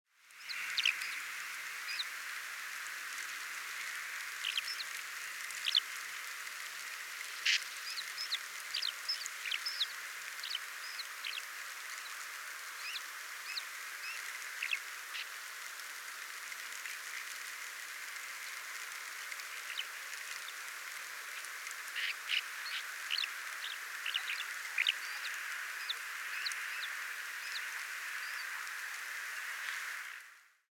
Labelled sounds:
Eurasian Skylark (Alauda arvensis)
- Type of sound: call
- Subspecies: arvensis
- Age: adult
- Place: Gmina Konstancin-Jeziorna (near Konstancin-Jeziorna), powiat piaseczyński, Mazowieckie, Poland
- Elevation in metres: 90
- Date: 2021-01-30 14:30